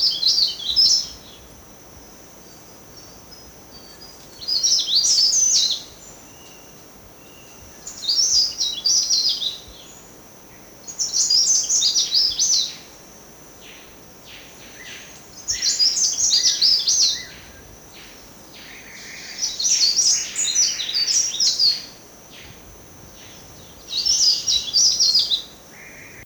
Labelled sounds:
Makira Leaf Warbler (Phylloscopus makirensis)
- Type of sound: song